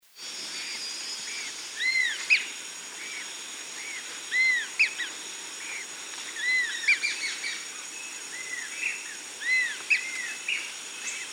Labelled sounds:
White-rumped Sirystes (Sirystes albocinereus)
- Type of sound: call
- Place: Reserva Extrativista Alto Juruá. Pedra Pintada, Brazil
- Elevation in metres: 240
- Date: 1999-09-17 10:00
- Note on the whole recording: terra firme forest - two birds